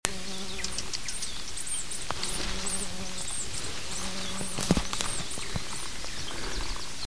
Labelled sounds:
Lacrimose Mountain Tanager (Anisognathus lacrymosus)
- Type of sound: song
- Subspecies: yariguierum
- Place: Lepipuerto, Serrania de los Yariguies, Colombia
- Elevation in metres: 2900